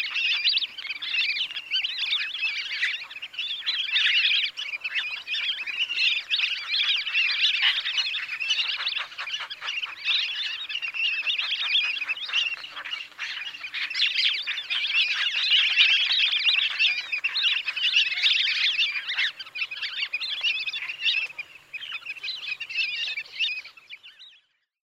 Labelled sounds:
Bank Myna (Acridotheres ginginianus)
- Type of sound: call